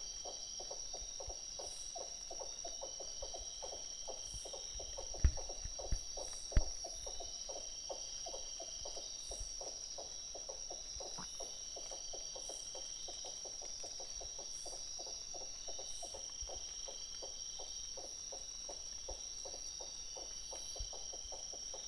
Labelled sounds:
Sumba Boobook (Ninox rudolfi)
- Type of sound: song